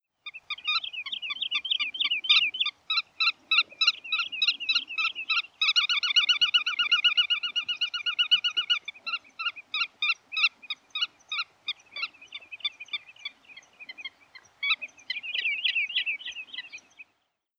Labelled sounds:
Bar-tailed Godwit (Limosa lapponica)
- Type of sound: song
- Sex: male
- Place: Övre Soppero, Kiruna Municipality, Norrbottens län, Sweden
- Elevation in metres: 380
- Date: 2021-06-01 10:00
- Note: Undisclosed locality within larger area